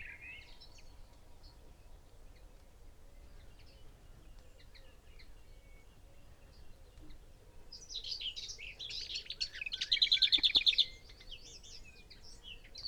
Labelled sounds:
Lesser Whitethroat (Curruca curruca)
- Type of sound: song